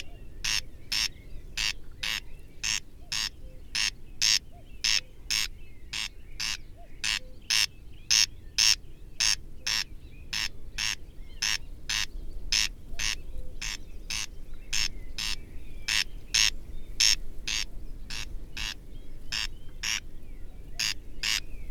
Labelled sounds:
Corn Crake (Crex crex)
- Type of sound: song